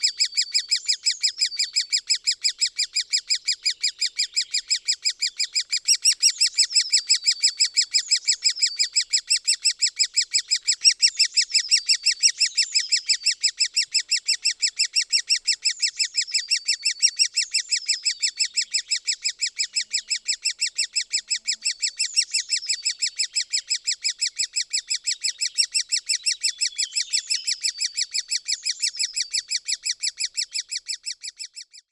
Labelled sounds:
Great Spotted Woodpecker (Dendrocopos major)